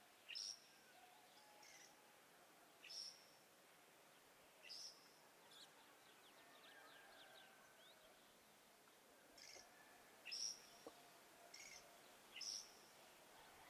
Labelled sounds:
Great Grey Shrike (Lanius excubitor)
- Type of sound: call